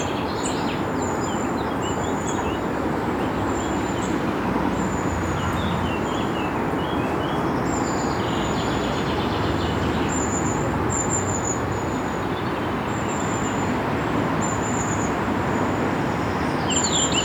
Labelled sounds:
Long-tailed Tit (Aegithalos caudatus)
- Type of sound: call